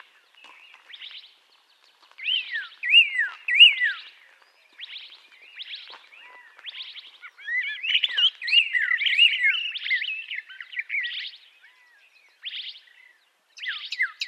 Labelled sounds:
Pyrrhuloxia (Cardinalis sinuatus)
- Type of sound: song